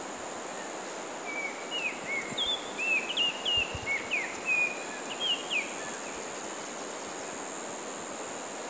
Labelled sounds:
Yellow-backed Oriole (Icterus chrysater)
- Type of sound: song
- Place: Mogotón 1300 m, Nueva Segovia, Nicaragua
- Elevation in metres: 1300
- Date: 2021-05-12 10:00
- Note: Pine forest. Recording not modified